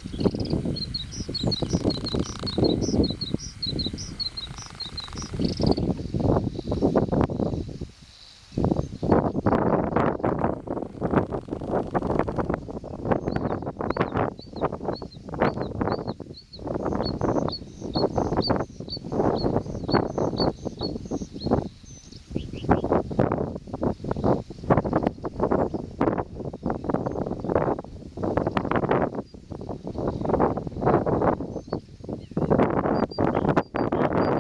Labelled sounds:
Bluethroat (Luscinia svecica)